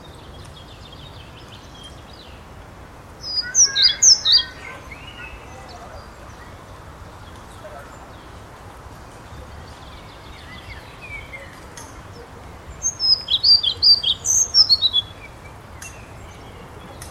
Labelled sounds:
European Pied Flycatcher (Ficedula hypoleuca)
- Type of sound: song